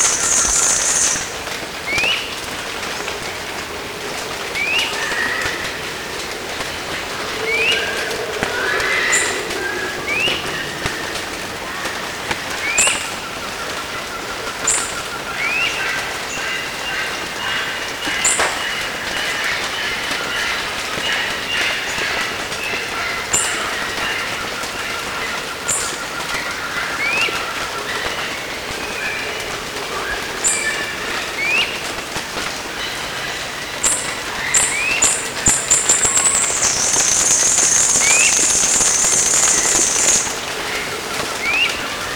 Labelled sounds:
Double-banded Greytail (Xenerpestes minlosi)